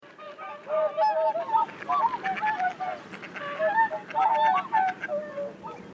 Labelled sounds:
Whooper Swan (Cygnus cygnus)
- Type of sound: call
- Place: Noteć River Valley (near Nowy Dwór), Wielkopolskie Voivodeship, Poland
- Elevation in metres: 50
- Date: 2014-02-22 09:00
- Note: Group of birds swimming